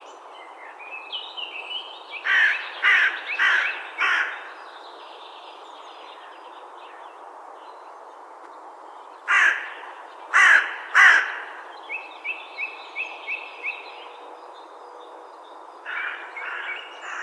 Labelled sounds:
Carrion Crow (Corvus corone)
- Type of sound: call
- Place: Siebentischwald, Augsburg, Bavarian Swabia, Bavaria, Germany
- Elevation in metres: 500
- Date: 2014-06-02 07:00